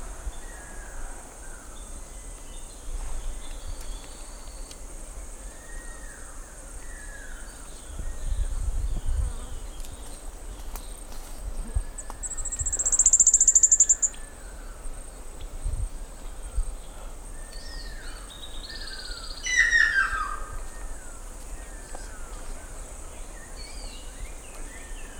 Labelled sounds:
Appert's Tetraka (Xanthomixis apperti)
- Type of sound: song